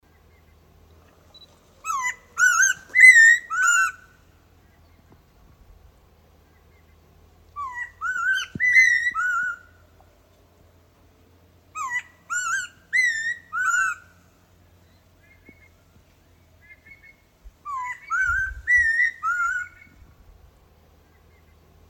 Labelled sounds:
Spotted Laughingthrush (Ianthocincla ocellata)
- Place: Chele La, Bhutan
- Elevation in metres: 2400
- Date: 2020-04-22 07:00